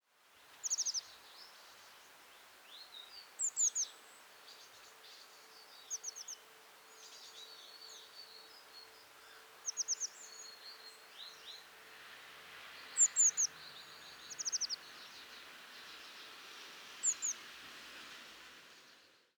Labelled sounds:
Eurasian Blue Tit (Cyanistes caeruleus)
- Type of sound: call
- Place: Kallaste, Peipsiääre Parish, Tartu maakond, Estonia
- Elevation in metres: 40
- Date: 2022-09-26 07:00